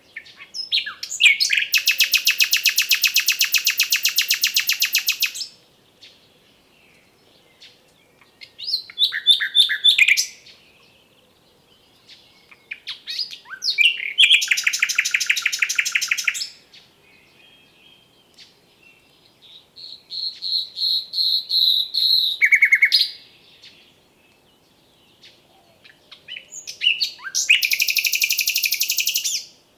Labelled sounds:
Common Nightingale (Luscinia megarhynchos)
- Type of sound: song